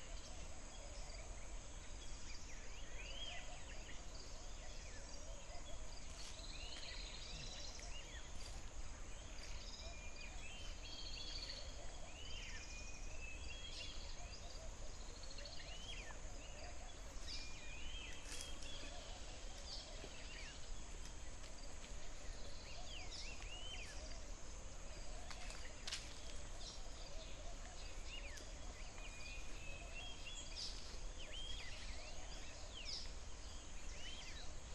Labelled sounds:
Diederik Cuckoo (Chrysococcyx caprius)
- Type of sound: song